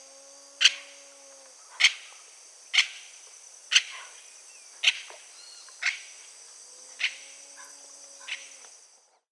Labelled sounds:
Ringed Kingfisher (Megaceryle torquata)
- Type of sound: flight call
- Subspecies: torquata
- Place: Sani Lodge, Sucumbíos, Ecuador
- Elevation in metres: 240
- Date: 2019-05-15 17:00